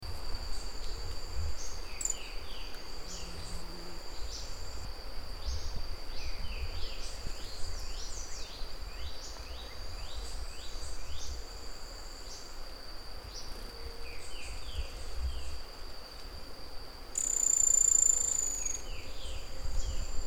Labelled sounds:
Ochre-collared Piculet (Picumnus temminckii)
- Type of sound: song
- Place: Forestal Belga (Cruce Caballero), San Pedro, Misiones, Argentina
- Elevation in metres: 420
- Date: 2019-10-15 08:00
- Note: BLL526-06 "AVES ARGENTINAS/AOP Inventario Fauna"